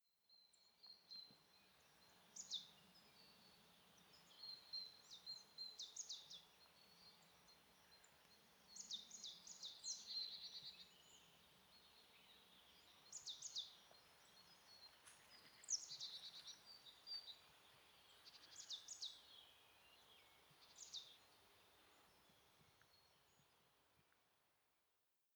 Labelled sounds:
Marsh Tit (Poecile palustris)
- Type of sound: call
- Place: Epe, Epe, Gelderland, Netherlands
- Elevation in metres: 30
- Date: 2017-03-23 08:17